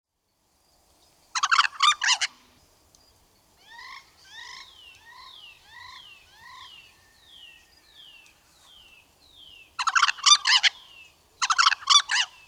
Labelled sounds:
White-necked Crow (Corvus leucognaphalus)
- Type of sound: call
- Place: Paraiso Caño Hondo, Hato Mayor, Dominican Republic
- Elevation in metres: 20
- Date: 2016-03-14 07:40
- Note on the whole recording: Calls from two or three birds close and several more further away, in disturbed humid forest at the edge of grassy clearings